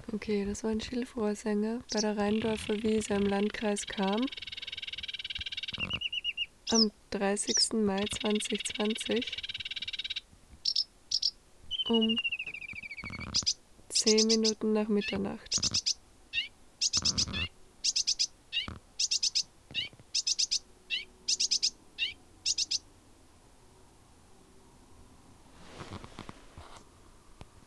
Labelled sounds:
Sedge Warbler (Acrocephalus schoenobaenus)